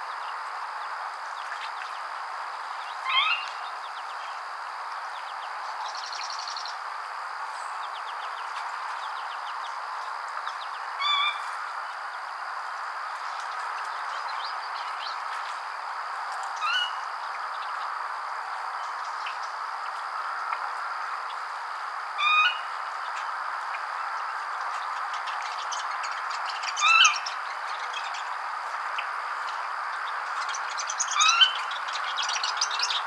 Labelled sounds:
Sora (Porzana carolina)
- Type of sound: call